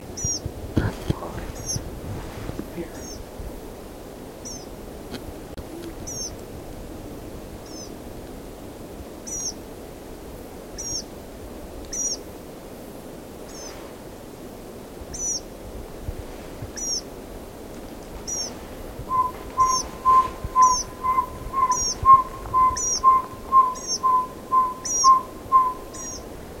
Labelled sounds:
Northern Saw-whet Owl (Aegolius acadicus)
- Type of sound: call
- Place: Angeles Crest Highway mile 60.7, San Gabriel Mountains, Los Angeles County, California, United States
- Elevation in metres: 2100
- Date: 2017-11-07 21:06
- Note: Soft "seet" calls recorded at a range of about five meters while the bird was perched in a Jeffrey pine. This is an uncommon vocalization. The bird made this sound for more than three minutes but stopped about 40 seconds after we saw it with a light. Photos. The location is on a northwest-facing slope with Jeffrey pine, white fir, sugar pine, and montane chaparral. Equipment: Sony PCM-M10 recorder and a Sennheiser ME67 microphone. Edits to the file: trimmed, one very short section deleted, and normalized to -3 dB. Other sounds that are audible: brief hoots by a great horned owl, human voices, handling noise, RFI from a cell phone, rustling from a coat, and whistling by one of us to imitate male northern saw-whet advertising calls. The cadence of the owl vocalizations picked up a bit during the whistles